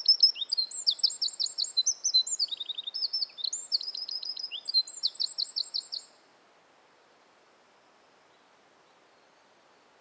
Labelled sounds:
Eurasian Wren (Troglodytes troglodytes)
- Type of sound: song